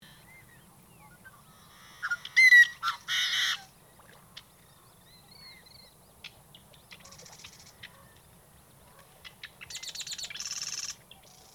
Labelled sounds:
Yellow-headed Blackbird (Xanthocephalus xanthocephalus)
- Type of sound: song
- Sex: male
- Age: adult
- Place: Catnip Reservoir, Washoe County, Nevada, United States
- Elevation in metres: 1800
- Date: 2019-06-22 06:00
- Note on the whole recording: About 15m away in cattail marsh on edge of small lake surrounded by sagebrush steppe. Prominent songs at 0:02, 0:43, 0:55, 1:21 and 1:40 with a regularly singing Marsh Wren heard throughout